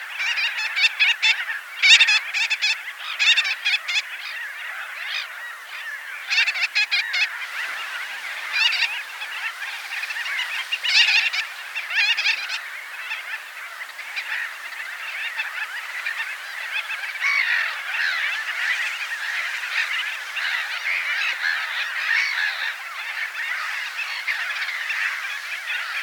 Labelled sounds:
Gull-billed Tern (Gelochelidon nilotica)
- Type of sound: flight call
- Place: Lansargues, Hérault, Occitanie, France
- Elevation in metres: 0
- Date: 2017-04-17 14:00